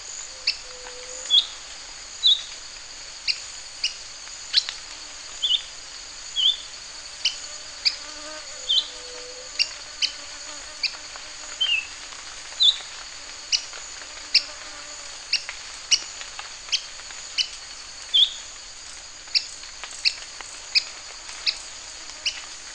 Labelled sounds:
Black-cowled Oriole (Icterus prosthemelas)
- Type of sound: song
- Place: Felipe Carillo, Quintana Roo, Mexico
- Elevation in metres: 0
- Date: 1998-11-18 09:00
- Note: ID certainty 100%. (Archiv. tape 70 side A track 62 seq. A)